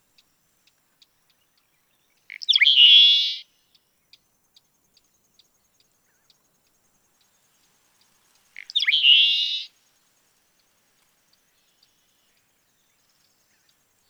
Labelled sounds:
Seaside Sparrow (Ammospiza maritima)
- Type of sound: song